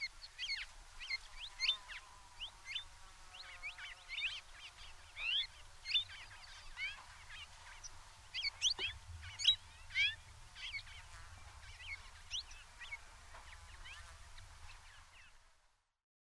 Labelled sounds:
Mongolian Finch (Bucanetes mongolicus)
- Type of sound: song and call